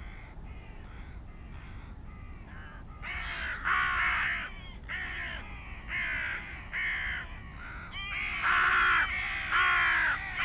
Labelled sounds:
Rook (Corvus frugilegus)